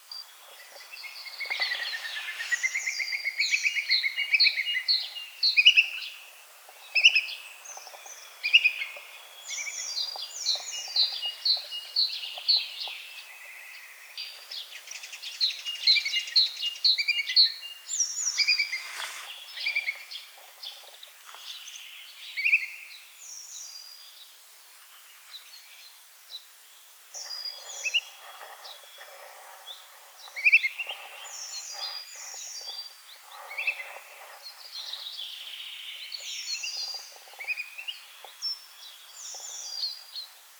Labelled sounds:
Booted Eagle (Hieraaetus pennatus)
- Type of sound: call, flight call, song
- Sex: female, male
- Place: Doñana National Park (near Almonte), Huelva, Andalucía, Spain
- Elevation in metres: 0
- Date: 2018-05-05 09:00